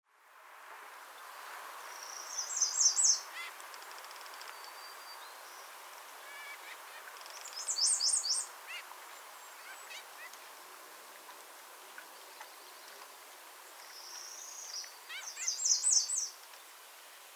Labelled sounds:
American Redstart (Setophaga ruticilla)
- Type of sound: call, song
- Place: Tourbières de Saint-Just-de-Bretenières, Montmagny, Québec, Canada
- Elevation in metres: 360
- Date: 2017-05-21 10:49